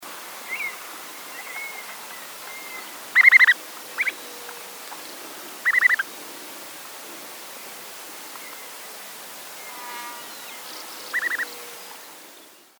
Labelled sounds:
Upland Sandpiper (Bartramia longicauda)
- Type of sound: flight call
- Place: Parque Nacional Serra da Canastra, São Roque de Minas, MG, Brazil
- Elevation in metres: 1350
- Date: 2002-10-31 07:47
- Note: Cerrado. Three more birds flying off